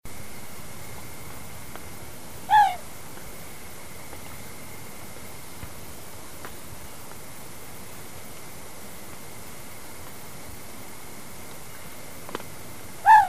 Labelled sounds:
Long-whiskered Owlet (Xenoglaux loweryi)
- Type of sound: song
- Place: Camp Runamok, Bosque de Proteccion Alto Mayo, San Martin, Peru
- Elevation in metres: 1700
- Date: 2002-08-03 05:30
- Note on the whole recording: Captive bird (elevation unnatural) free-flying in tent. These were the first vocalizations of the day. The bird had sat still for several hours, then became restless. Vocalizations ended at about 06:15 (with some playback, which may have solicited later vocalizing than would be natural)